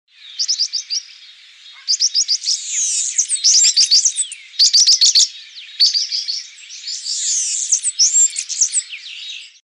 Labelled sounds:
Green-rumped Parrotlet (Forpus passerinus)
- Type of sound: call
- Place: Posada Puente de Piedra, Falcon, Venezuela
- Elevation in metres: 0
- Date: 1997-07-05 09:00
- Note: ID certainty 100%. (Archiv. tape 60 side B track 11 seq. A)